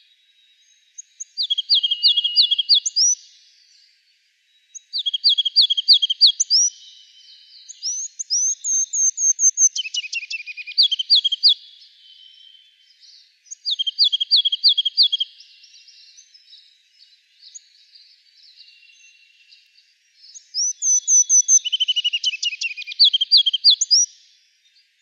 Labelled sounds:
Ruby-crowned Kinglet (Corthylio calendula)
- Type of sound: song